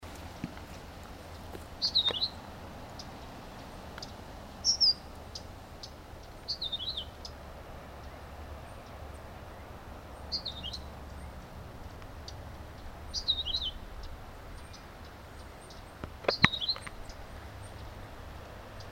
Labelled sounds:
Grey-crowned Yellowthroat (Geothlypis poliocephala)
- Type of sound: call
- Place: Montaña de Izopo, Francisco Morazán, Honduras
- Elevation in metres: 1600
- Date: 2016-02-28 06:30